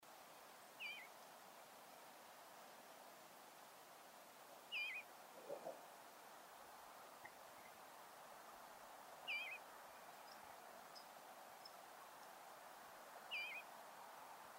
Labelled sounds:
Eastern Bluebird (Sialia sialis)
- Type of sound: call
- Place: Bear Creek, Oakland County, Michigan, United States
- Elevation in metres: 300
- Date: 2016-02-27 09:00